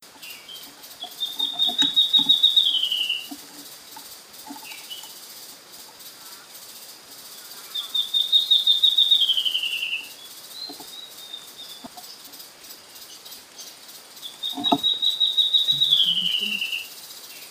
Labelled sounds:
Rufous-faced Antbird (Myrmelastes rufifacies)
- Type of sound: song
- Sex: male
- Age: adult
- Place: Sinop, Cascalheiras - Mato Grosso, Brazil
- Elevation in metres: 340
- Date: 2022-09-18 17:10
- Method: in the hand